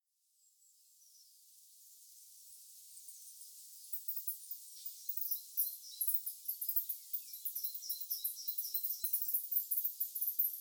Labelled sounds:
Mediterranean Flycatcher (Muscicapa tyrrhenica)
- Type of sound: song
- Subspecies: tyrrhenica
- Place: Olmeto, Corse-du-Sud, Corse, France
- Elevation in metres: 70
- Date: 2018-05-07 07:00
- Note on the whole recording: This high-pitched song is only known from Corsica